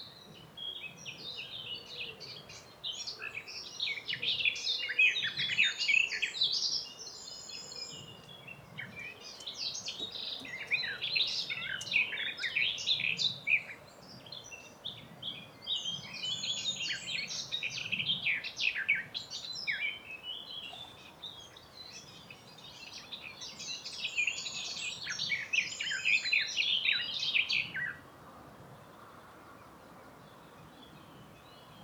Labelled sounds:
Garden Warbler (Sylvia borin)
- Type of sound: song